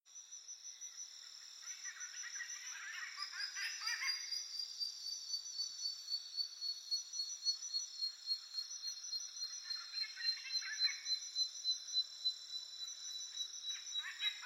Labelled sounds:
Olive-green Camaroptera (Camaroptera chloronota)
- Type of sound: song
- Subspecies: chloronota
- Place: Forêt d'Ebogo, Nyong-et-So, Cameroon
- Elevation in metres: 650
- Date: 2015-10-18 09:00
- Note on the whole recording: ID confirmed by J. Girard